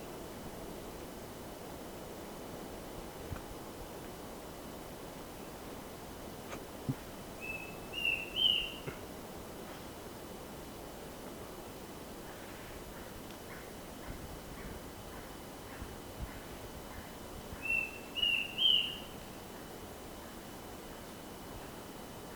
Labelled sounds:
Cundinamarca Antpitta (Grallaria kaestneri)
- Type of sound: song